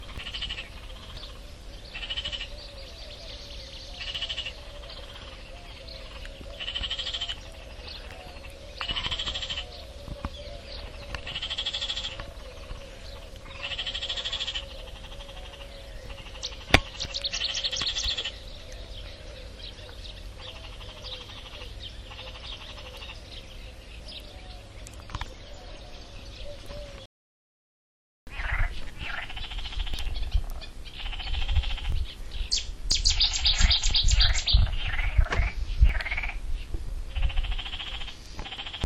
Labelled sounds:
Levante water frog (Pelophylax bedriagae)
- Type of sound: advertisement call
- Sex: male
- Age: adult
- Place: Hula Valley Nature Preserve, HaZafon, Israel
- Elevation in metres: 60
- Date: 2011-04-20 09:00
- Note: Two recordings